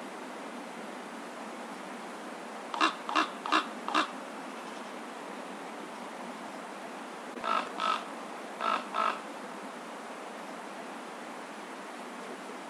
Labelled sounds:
Northern Raven (Corvus corax)